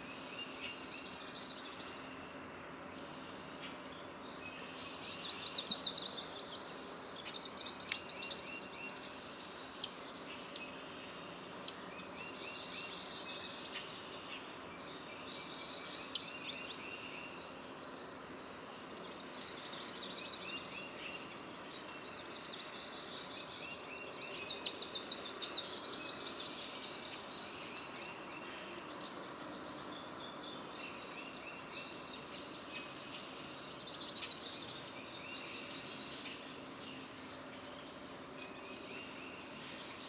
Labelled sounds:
Palm Warbler (Setophaga palmarum)
- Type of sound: song